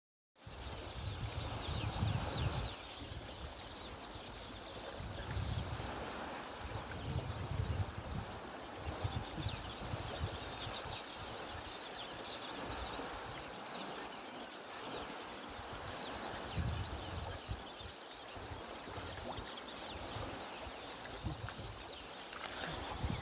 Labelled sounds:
Vieillot's Black Weaver (Ploceus nigerrimus)
- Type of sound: call, song
- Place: Rubondo island NP, Tanzania
- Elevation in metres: 1300
- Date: 2019-10-12 17:30